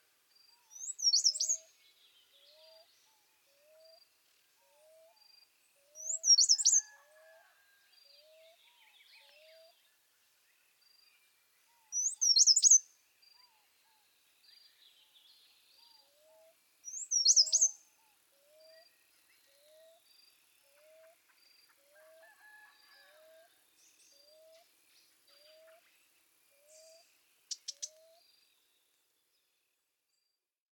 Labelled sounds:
Cabanis's Wren (Cantorchilus modestus)
- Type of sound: song